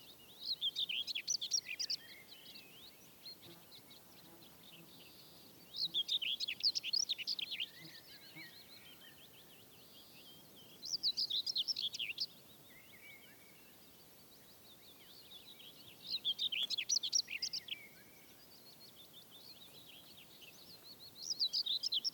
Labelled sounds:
Common Whitethroat (Curruca communis)
- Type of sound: song